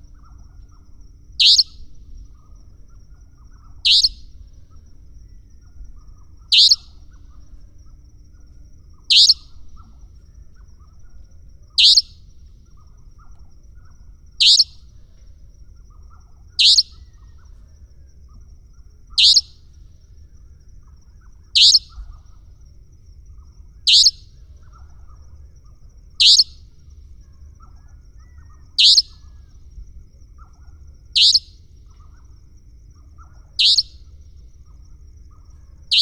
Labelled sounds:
Savanna Nightjar (Caprimulgus affinis)